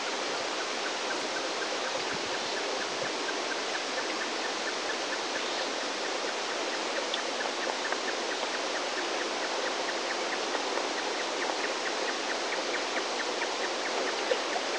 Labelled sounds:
Marsh Tapaculo (Scytalopus iraiensis)
- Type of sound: song
- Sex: male
- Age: adult
- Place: Ponte Alta, State of Santa Catarina, Brazil
- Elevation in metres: 850
- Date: 2023-05-13 09:30